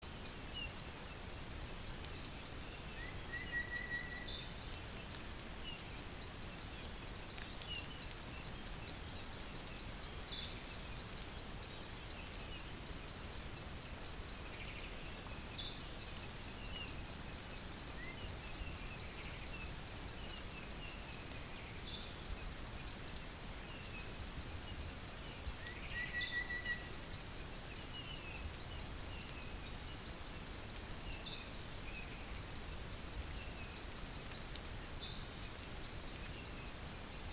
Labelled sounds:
Taiwan Bullfinch (Pyrrhula owstoni)
- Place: Dongpu Lodge, Yushan National Park, Taiwan
- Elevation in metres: 2600
- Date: 2011-07-01 17:12